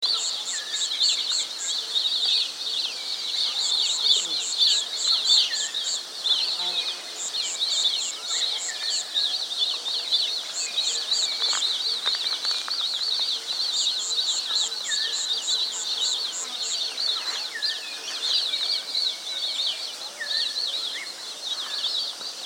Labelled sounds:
Magpie Mannikin (Spermestes fringilloides)
- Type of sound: call
- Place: Bobiri Butterfly Reserve, Ghana
- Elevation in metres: 220
- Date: 2013-03-08 08:00
- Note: Large group in seeding bamboo